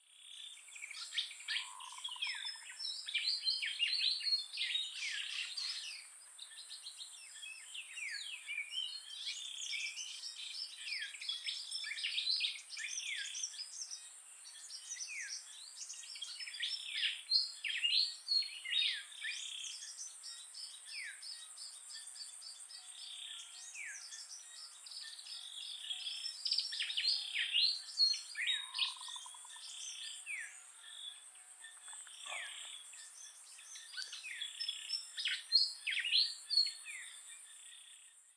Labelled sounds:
Malaysian Pied Fantail (Rhipidura javanica)
- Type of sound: song
- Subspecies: longicauda
- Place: Muang Champasak (lake), Champasak, Laos
- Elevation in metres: 100
- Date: 2020-08-23 07:30